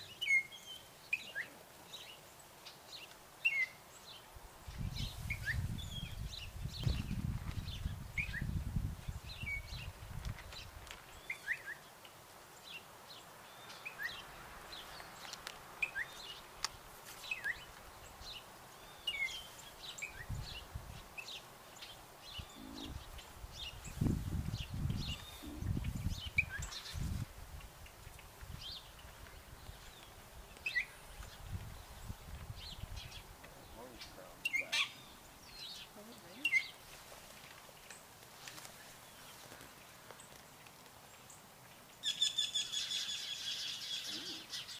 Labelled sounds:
Altamira Oriole (Icterus gularis)